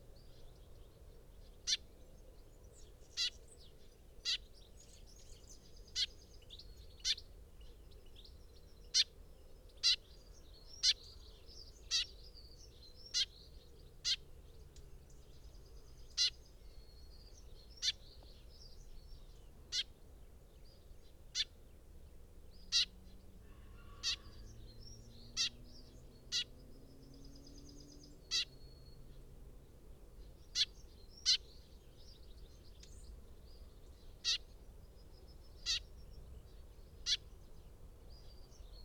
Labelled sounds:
Eurasian Tree Sparrow (Passer montanus)
- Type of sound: call